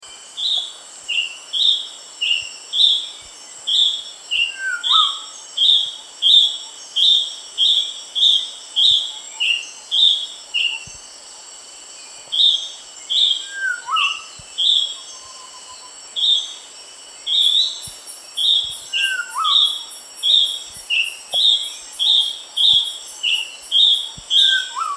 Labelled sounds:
Yellow-bellied Bulbul (Alophoixus phaeocephalus)
- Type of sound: song
- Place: Bala, Thailand
- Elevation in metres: 80
- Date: 2018-04-26 09:00